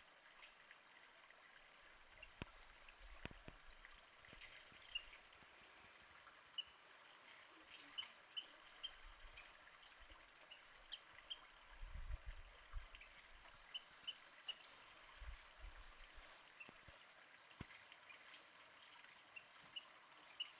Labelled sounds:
Water Rail (Rallus aquaticus)
- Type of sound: call